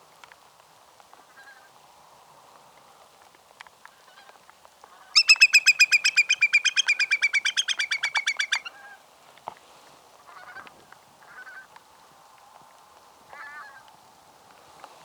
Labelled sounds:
Pink-footed Goose (Anser brachyrhynchus)
- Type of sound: flight call